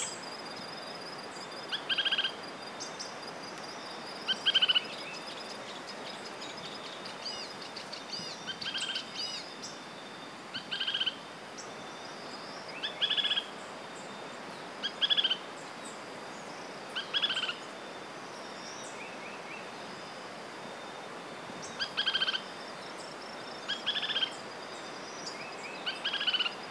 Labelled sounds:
Dark-breasted Spinetail (Synallaxis albigularis)
- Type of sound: song